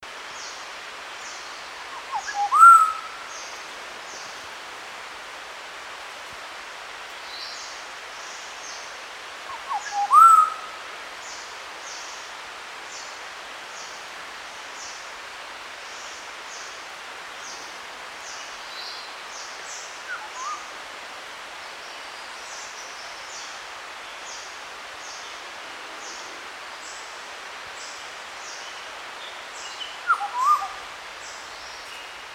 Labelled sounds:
Sao Tome Oriole (Oriolus crassirostris)
- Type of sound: song
- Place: Bom Successo, Sao Tome
- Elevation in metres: 1200
- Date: 2016-07-31 10:00